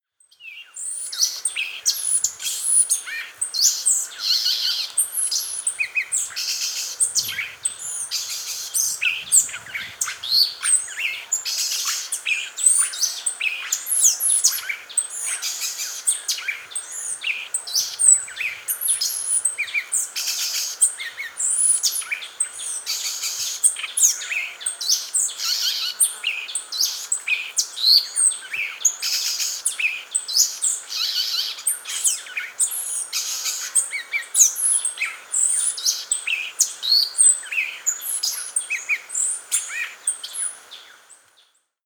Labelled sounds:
Violaceous Euphonia (Euphonia violacea)
- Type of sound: song
- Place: Guarau, Peruibe, Sao Paulo, Brazil
- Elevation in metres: 10
- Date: 2019-10-04 08:48
- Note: High-pass filtered at 900Hz for wind